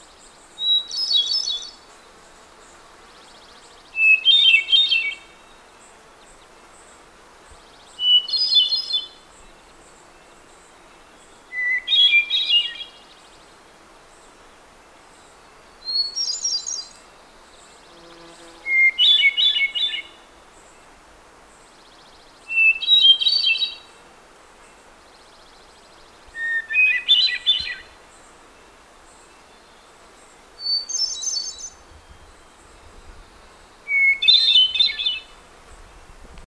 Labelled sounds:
Hermit Thrush (Catharus guttatus)
- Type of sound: song